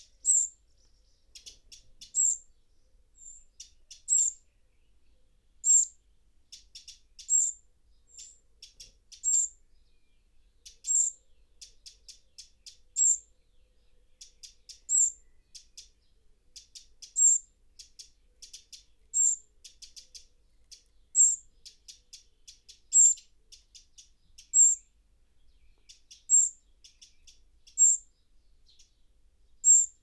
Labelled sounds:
Eurasian Wren (Troglodytes troglodytes)
- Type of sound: call